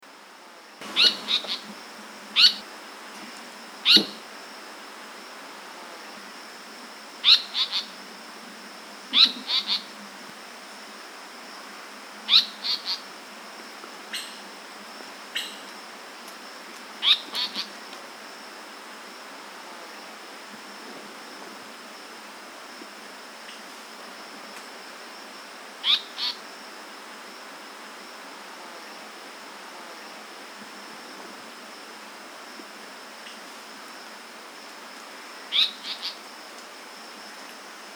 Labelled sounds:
Japanese Paradise Flycatcher (Terpsiphone atrocaudata)
- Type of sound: call
- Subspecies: illex
- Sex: female
- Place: Oku area, Kunigami, Okinawa Prefecture, Japan
- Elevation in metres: 190
- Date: 2013-06-13 07:29
- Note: This track has been edited to remove unwanted background noise